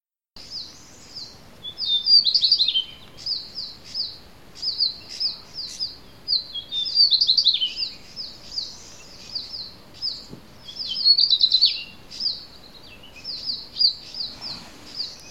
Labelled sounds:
Grey Bush Chat (Saxicola ferreus)
- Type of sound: call, song
- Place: San Ju, Doi Lang, Fang, Chiangmai, Thailand
- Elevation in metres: 1700
- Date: 2021-02-04 07:30